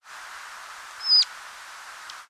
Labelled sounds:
Brown-backed Chat-Tyrant (Ochthoeca fumicolor)
- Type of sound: call
- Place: Abra Malaga area, Cuzco, Peru
- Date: 2009-08-02 08:00
- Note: ID certainty 100%. (Archiv. tape 547 side A track 176 seq. A)